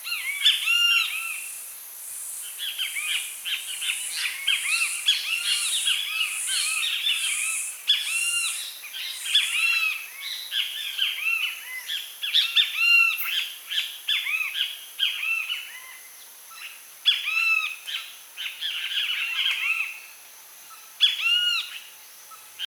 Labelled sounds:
Great Kiskadee (Pitangus sulphuratus)